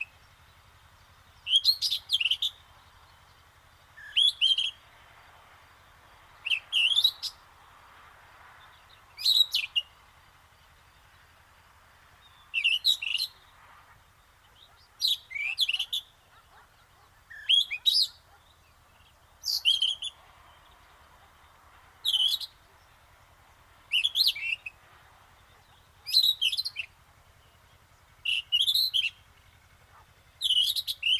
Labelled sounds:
Rufous-tailed Scrub Robin (Cercotrichas galactotes)